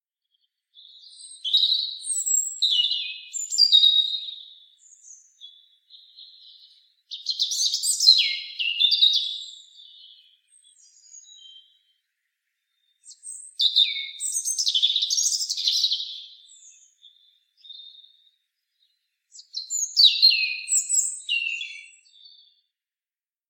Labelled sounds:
European Robin (Erithacus rubecula)
- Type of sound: song
- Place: Essen-Werden, Ruhrgebiet, Nordrhein-Westfalen, Germany
- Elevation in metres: 90
- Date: 2015-03-28 19:21